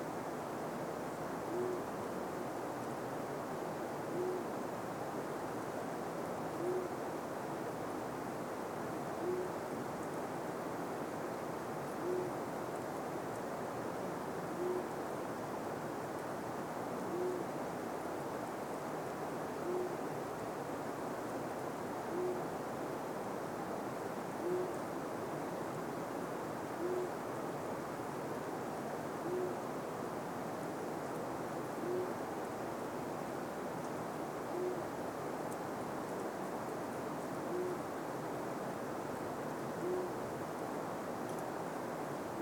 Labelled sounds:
Long-eared Owl (Asio otus)
- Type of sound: song